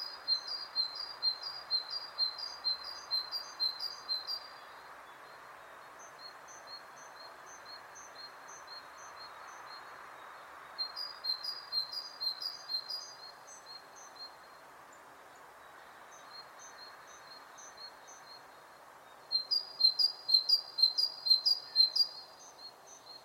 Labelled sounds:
Great Tit (Parus major)
- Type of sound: song